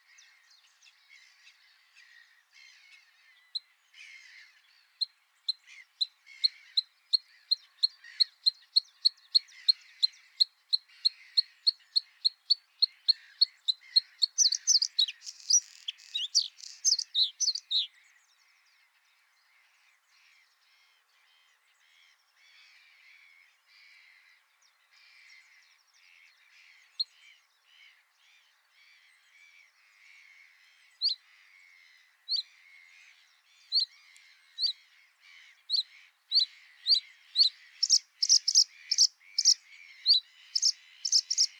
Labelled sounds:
Bluethroat (Luscinia svecica)
- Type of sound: song